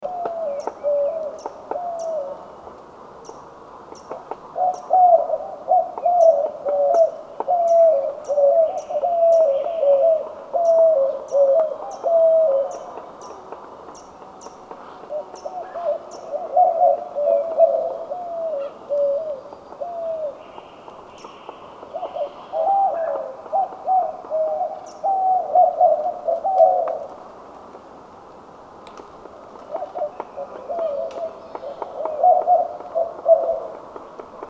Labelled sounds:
White-winged Dove (Zenaida asiatica)
- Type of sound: song
- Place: Reserva Ecológica Sierra de San Juan--La Noria, Nayarit, Mexico
- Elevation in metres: 1600
- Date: 2015-04-10 08:08